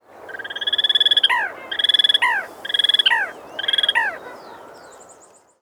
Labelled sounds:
Black Rail (Laterallus jamaicensis)
- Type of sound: imitation, song
- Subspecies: salinasi
- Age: adult
- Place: Desembocadura del rio Maipo, Chile
- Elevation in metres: 0
- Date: 2022-08-30 13:30